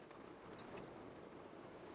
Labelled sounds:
Temminck's Lark (Eremophila bilopha)
- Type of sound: call
- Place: سكاكا, منطقة الجوف, Saudi Arabia
- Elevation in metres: 700
- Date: 2021-11-14 08:30